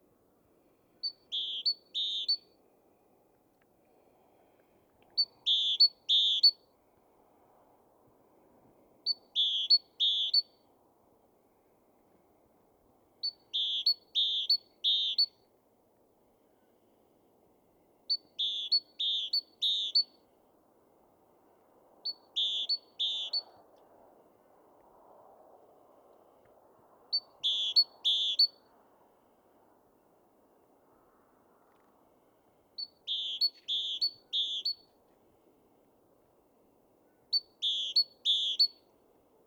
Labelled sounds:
Great Tit (Parus major)
- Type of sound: song